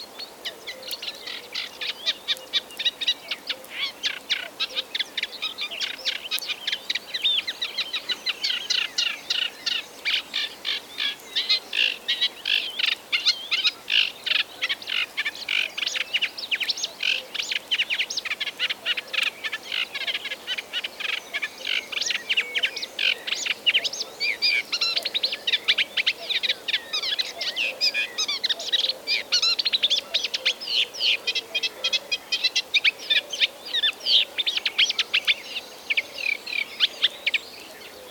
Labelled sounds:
Eurasian Reed Warbler (Acrocephalus scirpaceus)
- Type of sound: song
- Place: Kalmthout, Antwerpen, Vlaanderen, Belgium
- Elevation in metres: 10
- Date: 2019-05-15 00:00